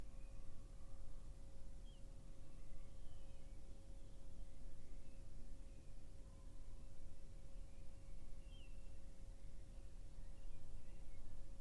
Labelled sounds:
Little Ringed Plover (Charadrius dubius)
- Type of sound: call, flight call, nocturnal flight call
- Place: Flamborough, East Riding of Yorkshire, England, United Kingdom
- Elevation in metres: 50
- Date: 2022-03-25 04:31